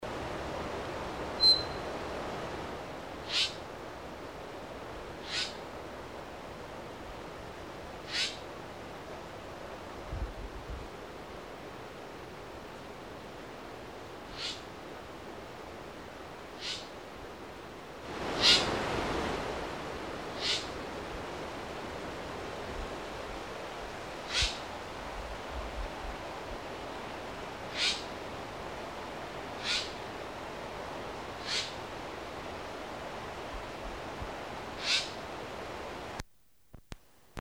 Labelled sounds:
Black-collared Jay (Cyanolyca armillata)
- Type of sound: call
- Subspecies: quindiuna
- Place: El Bosque, Reserva Zona Alta Rio Quindio, Quindio, Colombia
- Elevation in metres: 3100
- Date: 1998-11-29 10:00